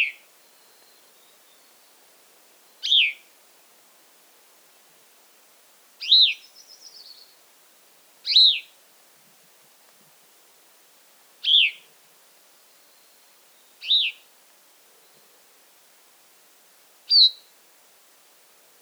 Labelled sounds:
Bicknell's Thrush (Catharus bicknelli)
- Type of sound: call